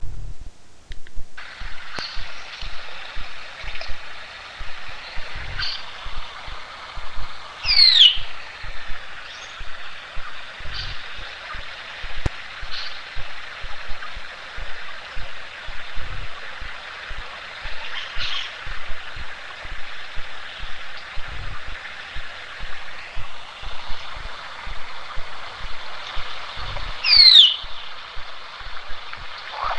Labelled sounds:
Crimson-hooded Manakin (Pipra aureola)
- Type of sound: song
- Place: El Pilar - State Sucre - Vuelta Larga Lodge, Venezuela
- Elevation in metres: 300